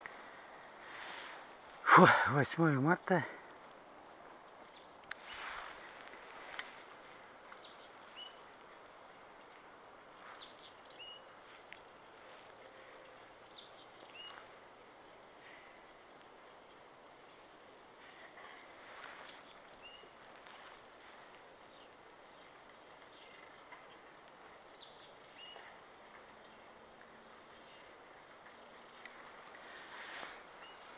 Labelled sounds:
Willow Tit (Poecile montanus)
- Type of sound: song
- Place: Russian Federation Cheboksary, Zvenigovsky District, Mari El Republic, Russian Federation
- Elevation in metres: 60
- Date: 2013-03-08 09:30